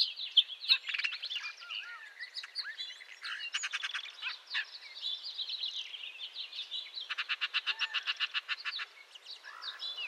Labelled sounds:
Bullock's Oriole (Icterus bullockii)